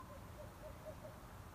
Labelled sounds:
Western Screech Owl (Megascops kennicottii)
- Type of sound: call
- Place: Salt Lake Valley (near Salt Lake City), Salt Lake County, Utah, United States
- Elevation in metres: 1300
- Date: 2017-06-10 11:30